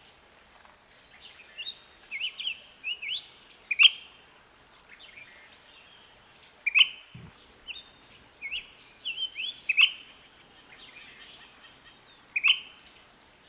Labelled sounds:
Ash-throated Flycatcher (Myiarchus cinerascens)
- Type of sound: call